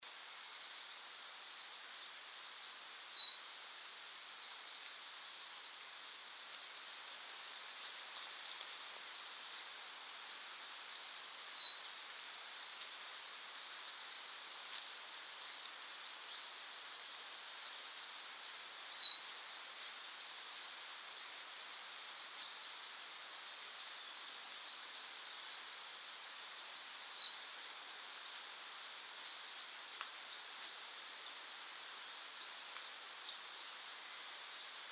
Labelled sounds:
Grey-browed Brushfinch (Arremon assimilis)
- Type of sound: Song
- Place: Finca La Carbonera (canon del rio Toche), Tolima, Colombia
- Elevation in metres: 2800
- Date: 1998-06-09 10:03